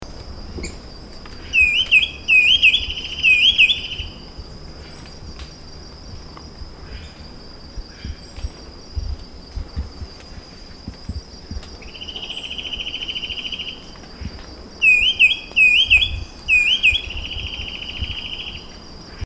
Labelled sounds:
Black-capped Becard (Pachyramphus marginatus)
- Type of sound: song
- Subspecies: marginatus
- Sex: male
- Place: RPPN Estação Veracel, Porto Seguro-BA, Bahia, Brazil
- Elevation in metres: 80
- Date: 2022-06-29 07:00